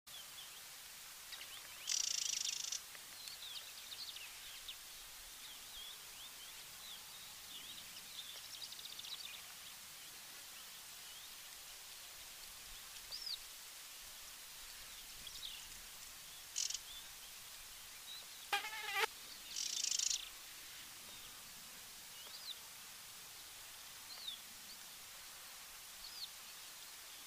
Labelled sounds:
Spectacled Warbler (Curruca conspicillata)
- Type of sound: call
- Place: bollullos par del condado, huelva, andalucía, Spain
- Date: 2016-06-25
- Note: Grabada en un campo de girasol que contacta con un erial